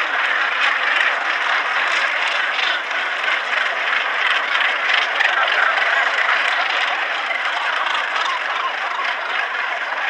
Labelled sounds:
Northern Gannet (Morus bassanus)
- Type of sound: call